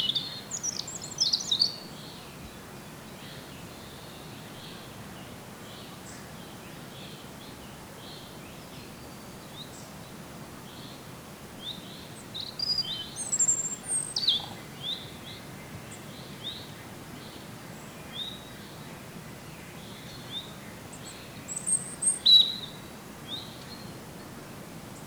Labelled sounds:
European Robin (Erithacus rubecula)
- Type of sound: song